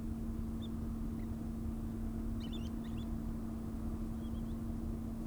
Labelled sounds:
Green Sandpiper (Tringa ochropus)
- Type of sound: flight call, nocturnal flight call
- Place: Arrondissement de Carpentras (near Bédoin), Vaucluse, Provence-Alpes-Côte d'Azur, France
- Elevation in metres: 320
- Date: 2023-04-06 01:00